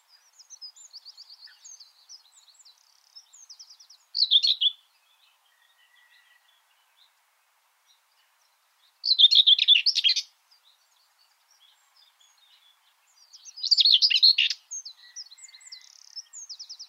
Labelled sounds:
Common Whitethroat (Curruca communis)
- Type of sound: song